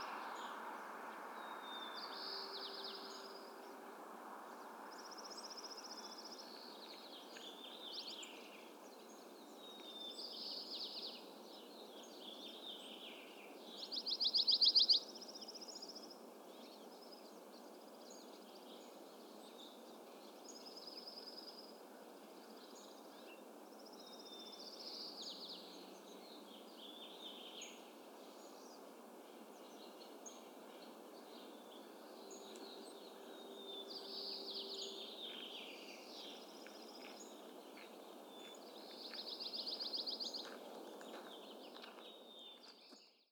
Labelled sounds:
Dark-eyed Junco (Junco hyemalis)
- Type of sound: song